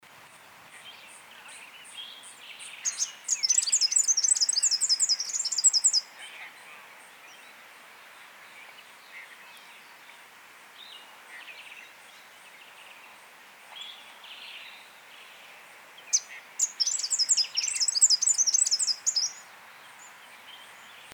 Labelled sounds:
Southern Double-collared Sunbird (Cinnyris chalybeus)
- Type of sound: call
- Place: Kirstenbosch Botanical Garden, Cape Town, Western Cape, South Africa
- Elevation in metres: 130
- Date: 2019-10-17 11:42